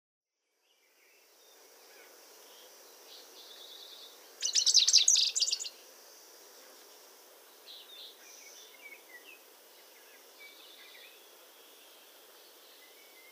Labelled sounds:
Rufous-crowned Sparrow (Aimophila ruficeps)
- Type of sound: song
- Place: Laguna Meadows Trail, Big Bend National Park, Brewster Co., Texas, United States
- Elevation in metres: 1500
- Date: 2011-06-18 11:40